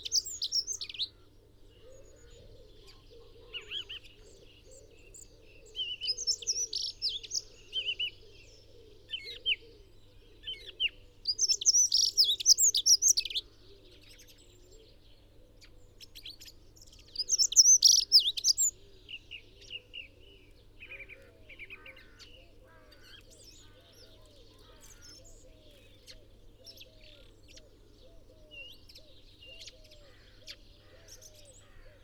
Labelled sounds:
Dunnock (Prunella modularis)
- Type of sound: song